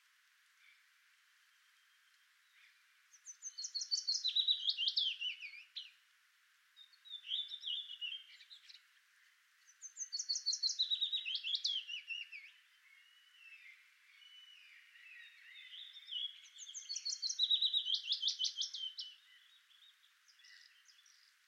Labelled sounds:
Willow Warbler (Phylloscopus trochilus)
- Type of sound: song